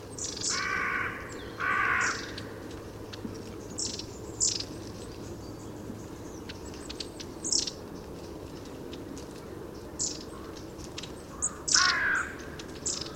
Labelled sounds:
Long-tailed Tit (Aegithalos caudatus)